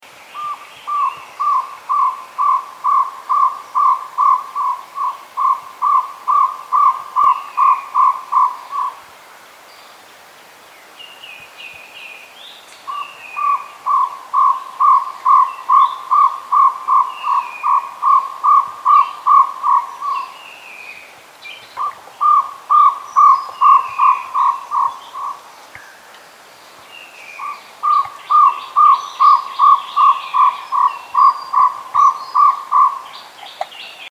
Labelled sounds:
Jungle Owlet (Glaucidium radiatum)
- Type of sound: song
- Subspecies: radiatum
- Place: Nilgala Forest, Uva Province, Sri Lanka
- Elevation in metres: 260
- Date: 2014-12-21